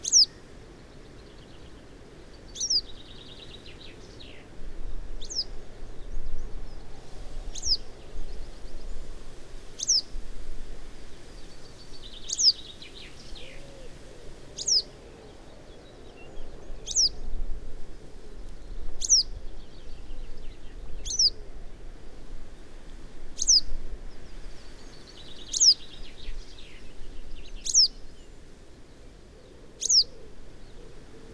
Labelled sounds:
Western Yellow Wagtail (Motacilla flava)
- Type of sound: call
- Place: Ryedale District (near West Lutton), North Yorkshire, England, United Kingdom
- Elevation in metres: 120
- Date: 2016-07-01 06:55